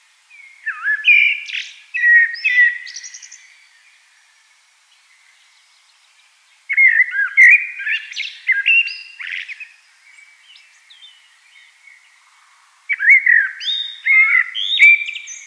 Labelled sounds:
Common Blackbird (Turdus merula)
- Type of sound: song